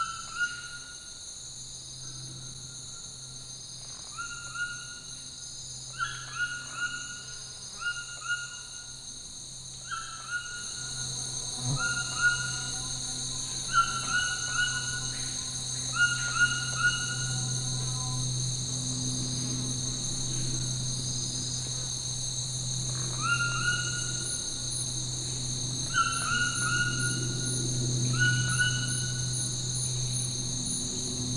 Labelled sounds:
White-throated Toucan (Ramphastos tucanus)
- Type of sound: song